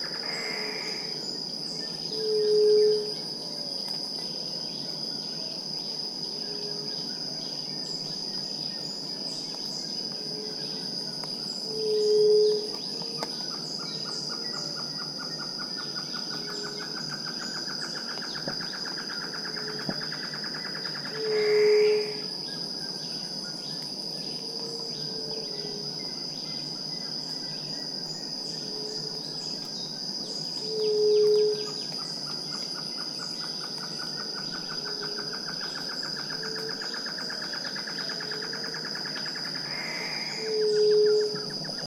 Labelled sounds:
White-tipped Dove (Leptotila verreauxi)
- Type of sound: song